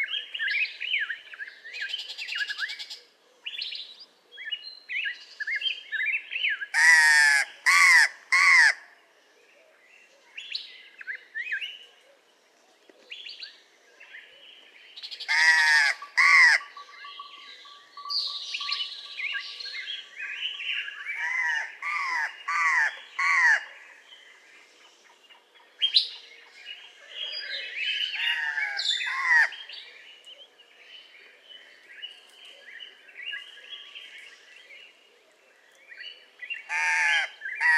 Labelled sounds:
Sinaloa Crow (Corvus sinaloae)
- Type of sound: call